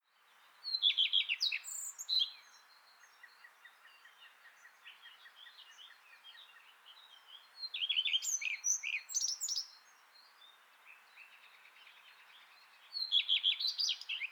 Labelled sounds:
Common Redstart (Phoenicurus phoenicurus)
- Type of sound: song
- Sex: male
- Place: Frankfurt am Main, Darmstadt, Hessen, Germany
- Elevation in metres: 170
- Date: 2021-05-01 08:00